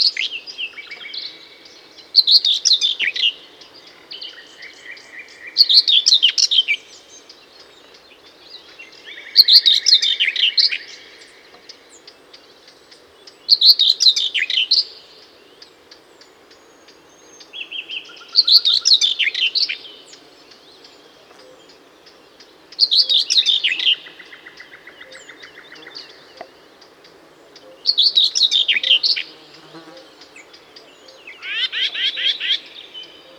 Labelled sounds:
Common Whitethroat (Curruca communis)